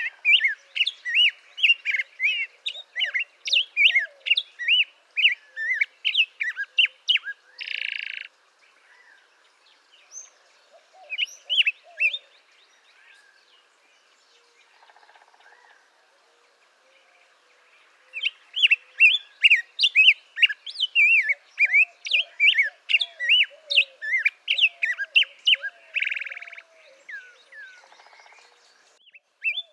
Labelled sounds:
Black-headed Grosbeak (Pheucticus melanocephalus)
- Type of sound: song